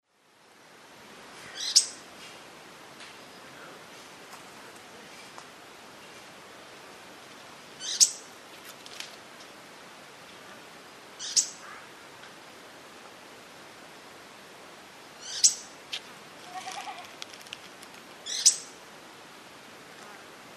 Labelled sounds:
Baird's Flycatcher (Myiodynastes bairdii)
- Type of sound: call
- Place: Reserva Natural La Ceiba (Zapotillo - Loja) El Oro de Pilares, Ecuador
- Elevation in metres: 380
- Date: 2015-04-29 07:00